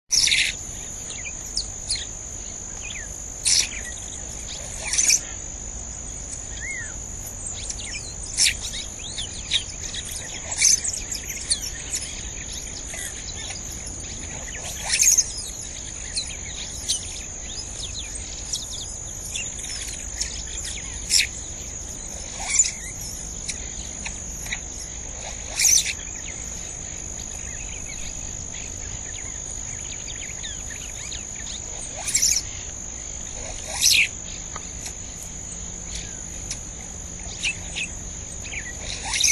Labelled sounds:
Screaming Cowbird (Molothrus rufoaxillaris)
- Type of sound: song
- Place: Departamento de Paysandú, Uruguay
- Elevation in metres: 40
- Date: 2020-04-25 10:00